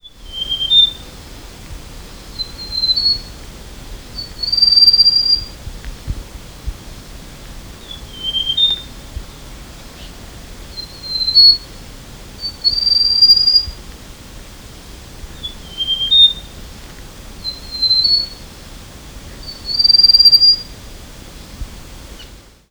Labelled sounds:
Mountain Tailorbird (Phyllergates cucullatus)
- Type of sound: song
- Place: Doi Ang Khang, Chiang Mai, Thailand
- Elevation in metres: 1600
- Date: 1991-03-26